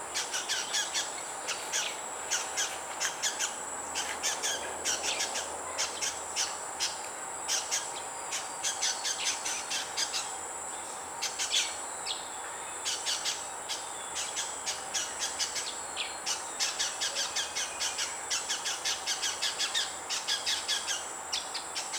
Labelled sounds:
Indonesian Honeyeater (Lichmera limbata)
- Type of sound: begging call, call
- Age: juvenile
- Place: Taman Wisata Alam Mangrove Angke Kapuk, Indonesia
- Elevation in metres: 0
- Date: 2019-06-23 08:30
- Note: Juvenile bird vocalizing HPF applied